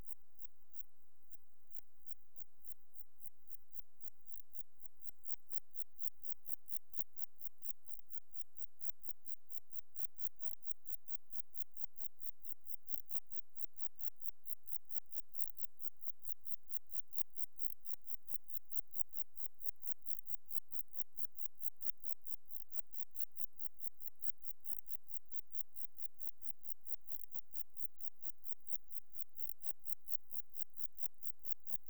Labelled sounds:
Metrioptera saussuriana
- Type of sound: calling song